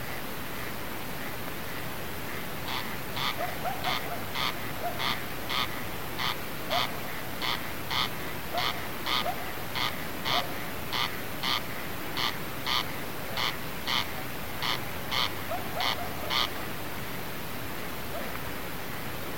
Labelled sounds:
Corn Crake (Crex crex)
- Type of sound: song
- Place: Bialowieza, Poland
- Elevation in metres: 170
- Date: 2017-07-10 04:30